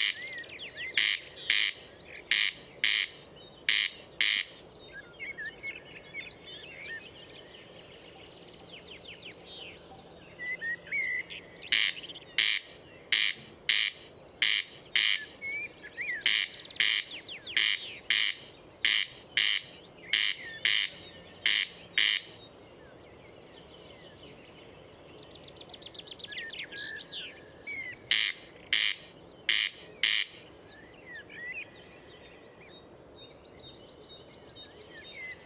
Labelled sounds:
Corn Crake (Crex crex)
- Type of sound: song